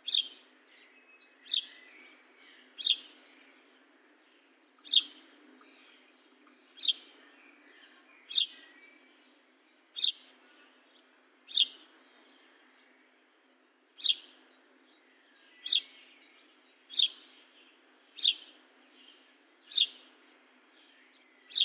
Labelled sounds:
House Sparrow (Passer domesticus)